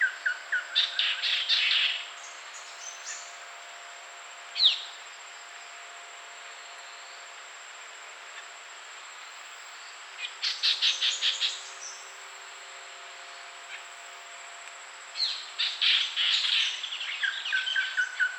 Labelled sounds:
Pin-striped Tit-Babbler (Mixornis gularis)
- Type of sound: call
- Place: Riau Archipelago (coordinates not specific), Indonesia
- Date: 2019-08-28 07:23
- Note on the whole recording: A flock foraging